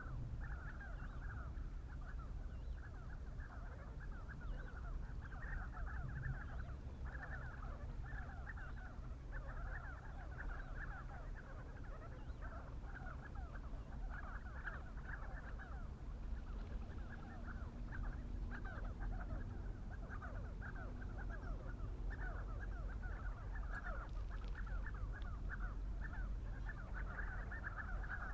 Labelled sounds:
Spotted Sandgrouse (Pterocles senegallus)
- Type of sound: call